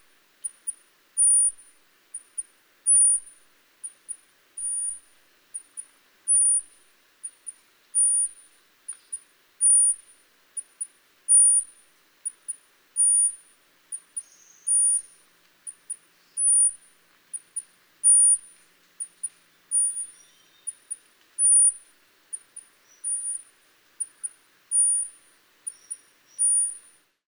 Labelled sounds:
Bornean Stubtail (Urosphena whiteheadi)
- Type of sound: song